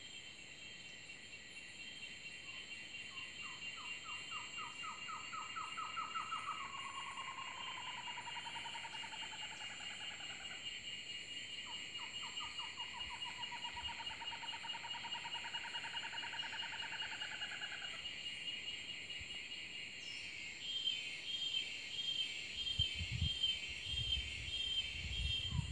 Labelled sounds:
White-tailed Trogon (Trogon chionurus)
- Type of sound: song